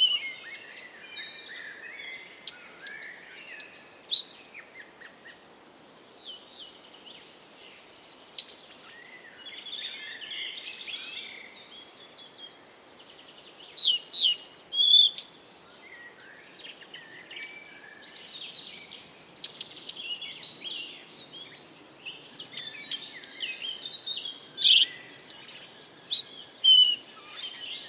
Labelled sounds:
Collared Flycatcher (Ficedula albicollis)
- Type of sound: song